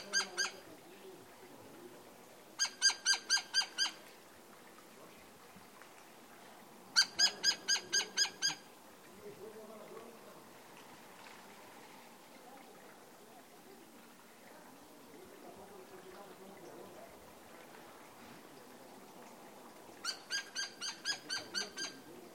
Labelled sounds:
Gila Woodpecker (Melanerpes uropygialis)
- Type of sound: call